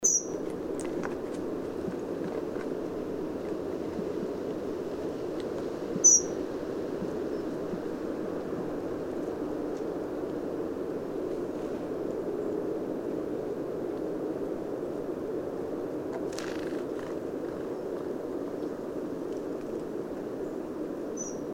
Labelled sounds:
Dunnock (Prunella modularis)
- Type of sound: call
- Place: Font de ferro (near Piera), Barcelona, Catalonia, Spain
- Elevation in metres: 550
- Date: 2013-11-15 13:45